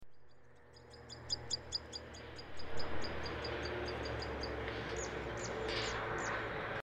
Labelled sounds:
Zitting Cisticola (Cisticola juncidis)
- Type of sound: alarm call
- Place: Marina Alta (near Xàbia), Alicante, Comunidad Valenciana, Spain
- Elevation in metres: 30
- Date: 2018-08-24 08:30